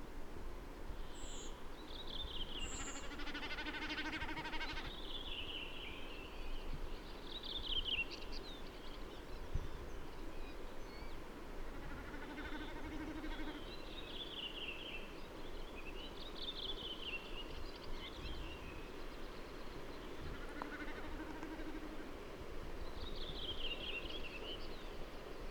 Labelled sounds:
Common Snipe (Gallinago gallinago)